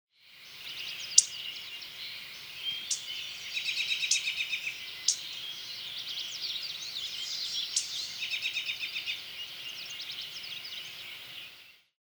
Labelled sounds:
Lazuli Bunting (Passerina amoena)
- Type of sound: call
- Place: Cherry Springs Natural Area, Caribou National Forest (near Pocatello), Idaho, United States
- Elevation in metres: 1500
- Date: 2011-06-06 06:00